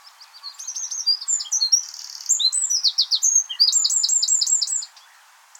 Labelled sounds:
Eurasian Wren (Troglodytes troglodytes)
- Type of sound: song
- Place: Middleton Lakes RSPB, Staffordshire, England, United Kingdom
- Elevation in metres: 60
- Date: 2021-03-23 08:30